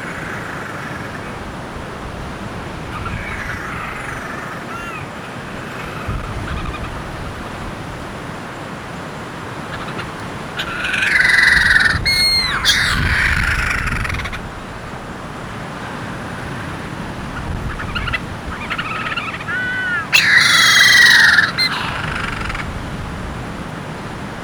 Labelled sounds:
Tropical Shearwater (Puffinus bailloni)
- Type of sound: dawn song